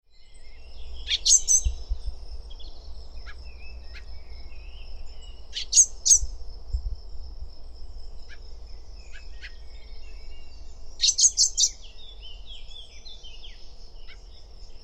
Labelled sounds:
Common Blackbird (Turdus merula)
- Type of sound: alarm call, call
- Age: juvenile
- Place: Lagoa de Cospeito, Cospeito Lugo, Galicia, Spain
- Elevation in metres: 400
- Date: 2023-05-01 14:00
- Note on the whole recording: A fledgling calling from the ground in the the middle of the brambles